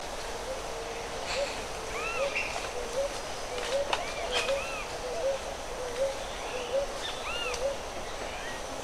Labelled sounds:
Ruddy Ground Dove (Columbina talpacoti)
- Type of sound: song
- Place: Singayta, San Blas, Nayarit, Mexico
- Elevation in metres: 50
- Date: 2002-03-31 12:00
- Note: ID certainty 100%. (Archiv. tape 145 side A track 17 seq. B)